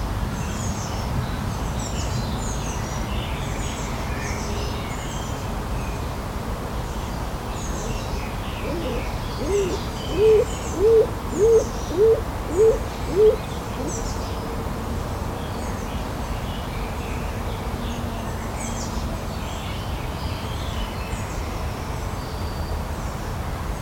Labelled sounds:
Stock Dove (Columba oenas)
- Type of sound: song